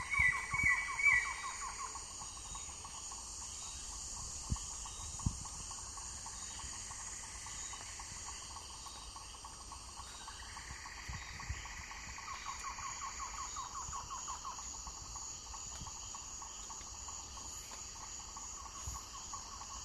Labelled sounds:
Cocha Antshrike (Thamnophilus praecox)
- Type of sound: song